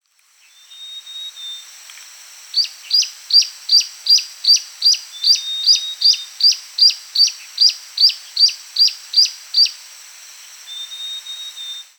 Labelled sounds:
Hill Prinia (Prinia superciliaris)
- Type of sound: song
- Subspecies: superciliaris
- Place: 圣堂山风景区(SenTongSan Senic Area), Laibin, Guangxi, China
- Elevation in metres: 1700
- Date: 2022-07-27 07:18
- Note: Zoom F1+sgh6 recorded Calling from the foot of the mountain, stopped shortly after I started recording